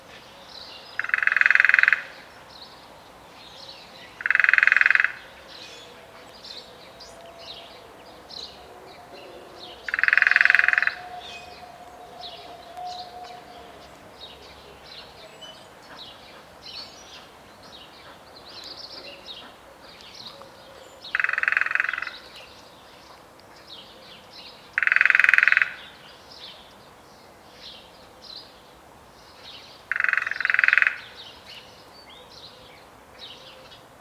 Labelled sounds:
Lesser Spotted Woodpecker (Dryobates minor)
- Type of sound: drumming
- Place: Montpellier, Hérault, Occitanie, France
- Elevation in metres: 40
- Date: 2022-04-10 07:24